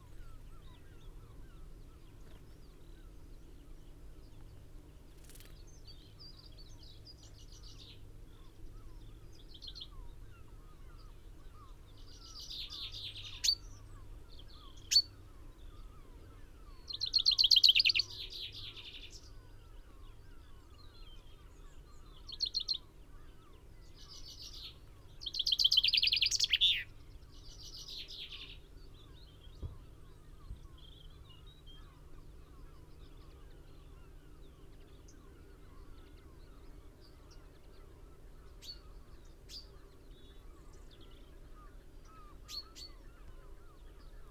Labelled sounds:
Common Chaffinch (Fringilla coelebs)